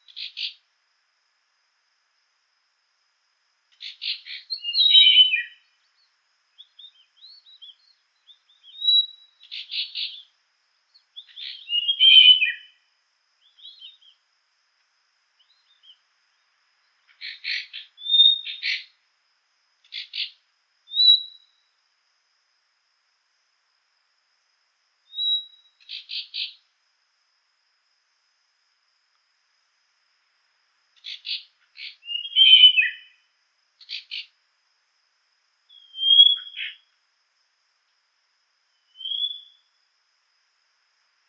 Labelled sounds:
White-crowned Robin-Chat (Cossypha albicapillus)
- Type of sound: song